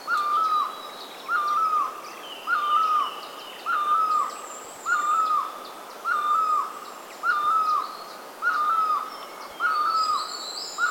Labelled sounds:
Great Barbet (Psilopogon virens)
- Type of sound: song